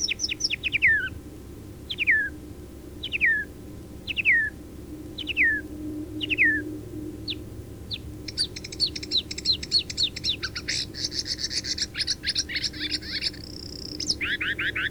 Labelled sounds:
Marsh Warbler (Acrocephalus palustris)